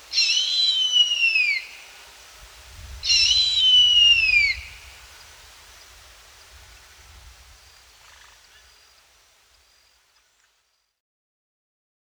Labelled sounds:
Harpy Eagle (Harpia harpyja)
- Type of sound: song